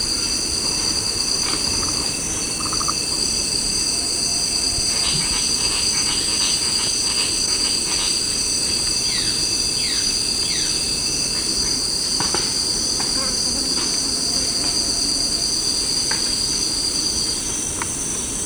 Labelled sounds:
Masked Tityra (Tityra semifasciata)
- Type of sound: song